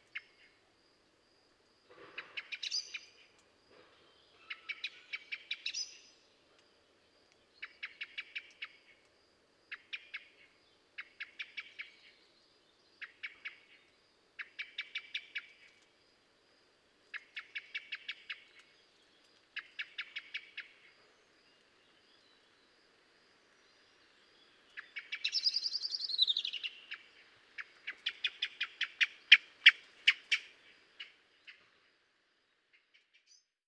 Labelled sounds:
Common Blackbird (Turdus merula)
- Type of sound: alarm call